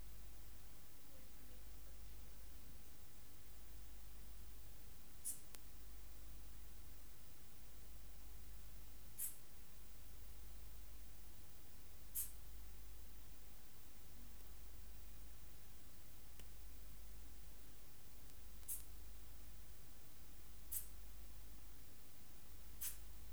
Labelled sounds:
Ornate Bright Bush-cricket (Poecilimon ornatus)
- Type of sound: female song
- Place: Loibl Pass, Slovenia
- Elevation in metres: 900
- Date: 1984-07-13